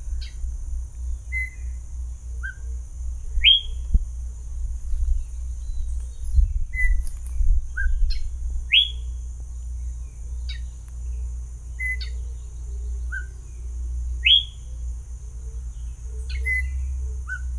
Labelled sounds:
Black-striped Sparrow (Arremonops conirostris)
- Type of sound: song